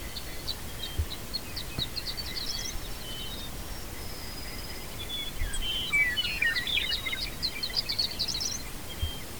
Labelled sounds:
Horned Lark (Eremophila alpestris)
- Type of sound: song
- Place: Cone Mtn BBS, Las Animas County, Colorado, United States
- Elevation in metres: 1700
- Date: 2018-06-21 05:12